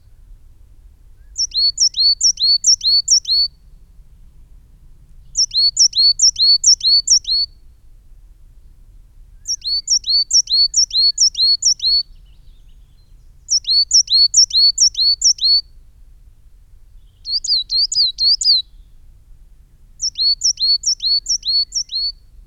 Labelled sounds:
Coal Tit (Periparus ater)
- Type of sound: song